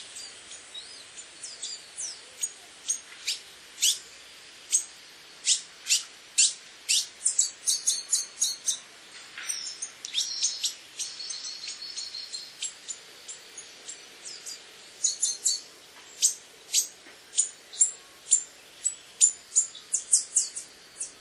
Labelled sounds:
Green-headed Tanager (Tangara seledon)